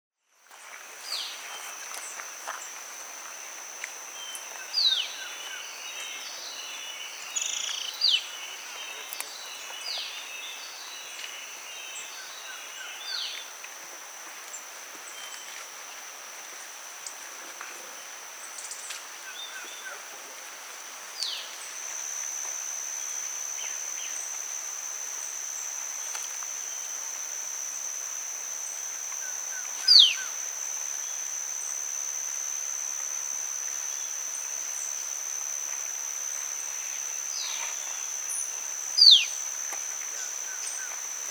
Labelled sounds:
Bolivian Tyrannulet (Zimmerius bolivianus)
- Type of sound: call
- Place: Miguelito Pipeline Rd., Cochabamba dept., Bolivia
- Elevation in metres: 1700
- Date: 2016-09-12 10:00
- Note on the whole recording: Natural vocalizations from three individuals perched up about 5-8m in second growth edge along road in humid subtropical forest. Loud "tew!" and trilled vocalizations are both this species; one flew across road at 0:22 and alighted near me